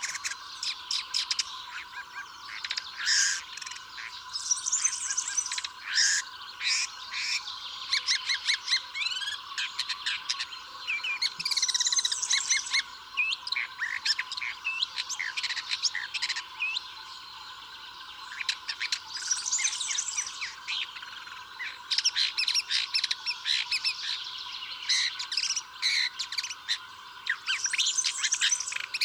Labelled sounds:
Woodchat Shrike (Lanius senator)
- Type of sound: song